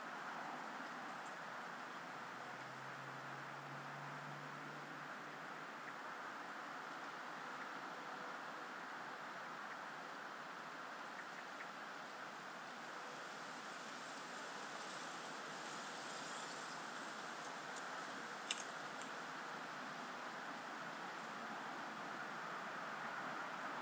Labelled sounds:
Common Blackbird (Turdus merula)